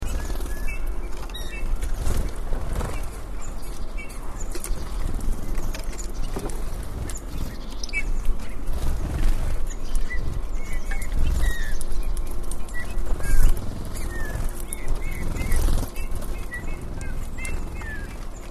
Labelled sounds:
Eurasian Bullfinch (Pyrrhula pyrrhula)
- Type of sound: call
- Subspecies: pyrrhula
- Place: Imatra, Imatra, South Karelia, Finland
- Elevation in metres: 50
- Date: 2023-02-11 13:00
- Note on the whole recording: Two omni mics in the feeder. Group of Northern Bullfinches feeding (about 30 individuals)